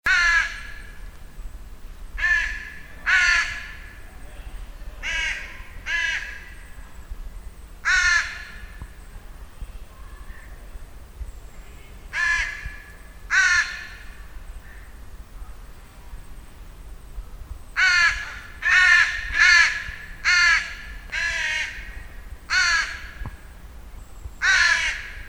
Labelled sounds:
American Crow (Corvus brachyrhynchos)
- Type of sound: call
- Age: nestling
- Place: Nixon Creek, Cowichan Lake, Vancouver Island, BC, Canada
- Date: 2012-08-02 12:39